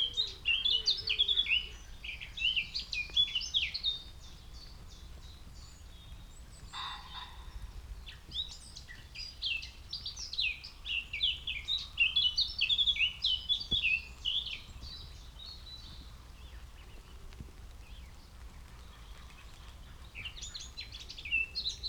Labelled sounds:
Eurasian Blackcap (Sylvia atricapilla)
- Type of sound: song